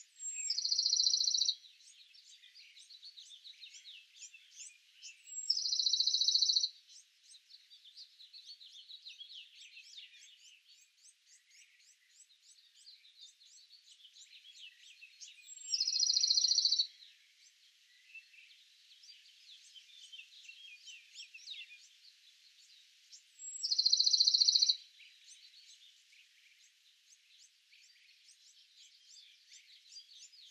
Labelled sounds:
Bewick's Wren (Thryomanes bewickii)
- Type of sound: song